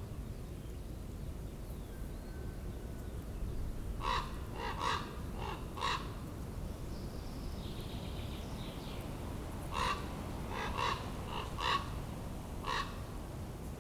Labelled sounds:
Northern Raven (Corvus corax)